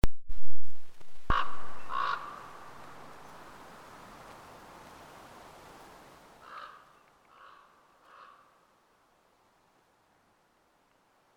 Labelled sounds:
Northern Raven (Corvus corax)
- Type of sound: call
- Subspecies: principalis
- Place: Boston Hollow Road, Ashford, Windham County, Connecticut, United States
- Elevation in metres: 220
- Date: 2017-05-03 16:00
- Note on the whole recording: Several recordings of this same bird. Pair usually nests nearby